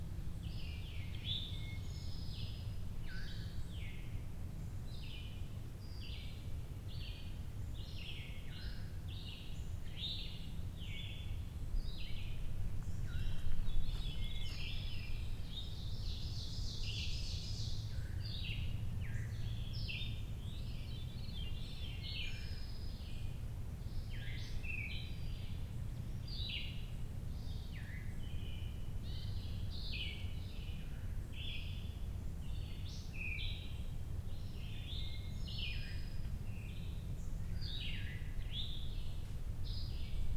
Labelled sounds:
Veery (Catharus fuscescens)
- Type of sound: call, song
- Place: Marsh Creek State Park, Chester, Pennsylvania, United States
- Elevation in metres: 120
- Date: 2013-07-07 07:30
- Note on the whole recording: Mature deciduous forest habitat